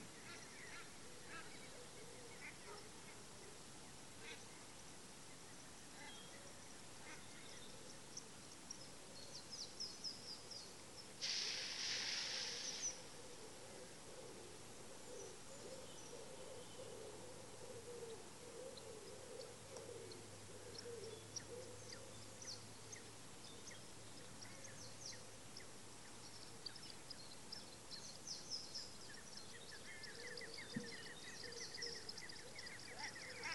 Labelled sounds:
Common Shelduck (Tadorna tadorna)
- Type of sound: nocturnal flight call